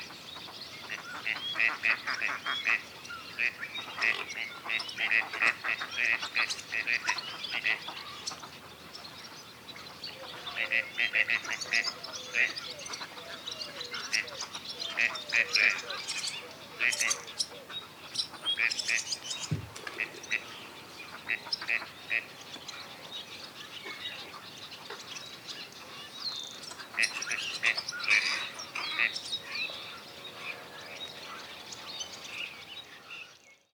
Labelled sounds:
Gadwall (Mareca strepera)
- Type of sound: call